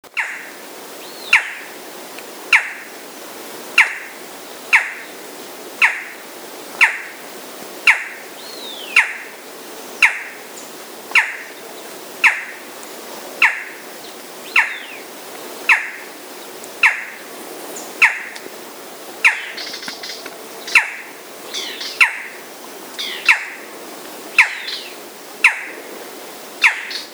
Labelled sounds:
Barred Forest Falcon (Micrastur ruficollis)
- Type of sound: song
- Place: RPPN Serra Bonita, Camacan, Bahia., Brazil
- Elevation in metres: 850
- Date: 2015-07-26 11:57
- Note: Low-statured forest almost on top of the hill. Bird very close but would not emerge from cover